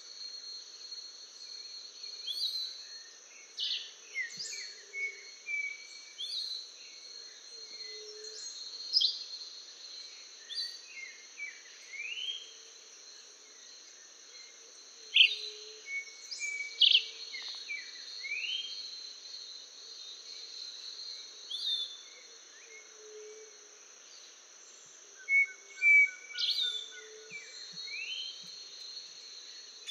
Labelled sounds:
Striped Cuckoo (Tapera naevia)
- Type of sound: song